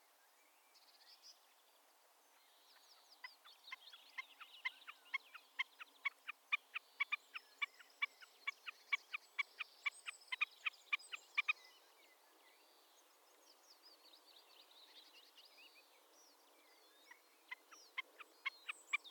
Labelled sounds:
Common Snipe (Gallinago gallinago)
- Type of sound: call